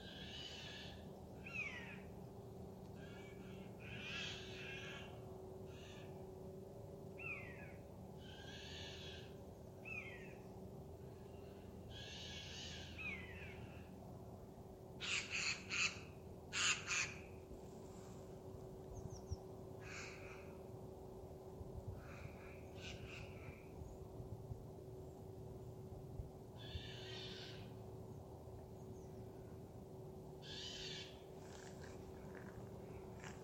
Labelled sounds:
Eurasian Jay (Garrulus glandarius)